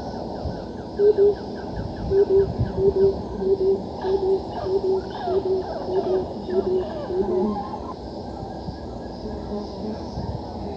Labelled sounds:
Gilded Barbet (Capito auratus)
- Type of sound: song